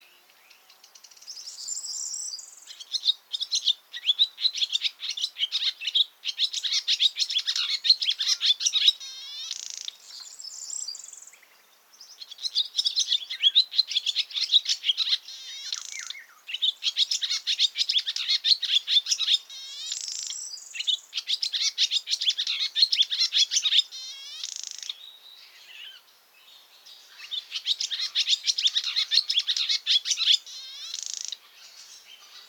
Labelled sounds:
Barn Swallow (Hirundo rustica)
- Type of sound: song
- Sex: male
- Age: adult
- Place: Valle del Guadiato (near Villaviciosa de Córdoba), Córdoba, Andalucía, Spain
- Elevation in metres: 320
- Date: 2022-05-26
- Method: in the hand